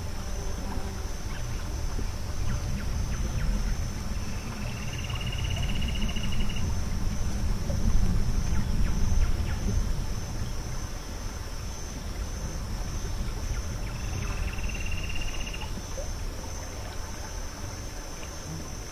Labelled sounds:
Amazonian Streaked Antwren (Myrmotherula multostriata)
- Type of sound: song